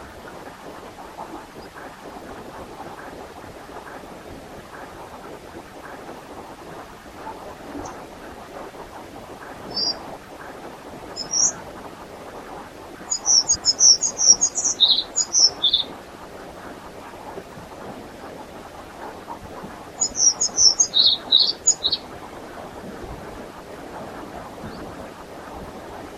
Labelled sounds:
Semicollared Flycatcher (Ficedula semitorquata)